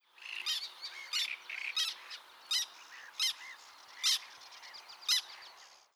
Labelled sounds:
Black Tern (Chlidonias niger)
- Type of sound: alarm call, call
- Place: Aardlapalu, Kastre Rural Municipality, Tartu maakond, Estonia
- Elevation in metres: 30
- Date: 2022-06-06 05:30